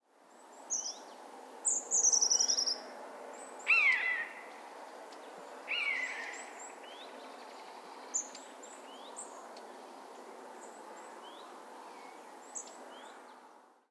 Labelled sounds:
Long-tailed Tit (Aegithalos caudatus)
- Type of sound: alarm call, call
- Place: Bludesch (near Schnifis), Feldkirch District, Vorarlberg, Austria
- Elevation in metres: 600
- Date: 2022-02-06 11:00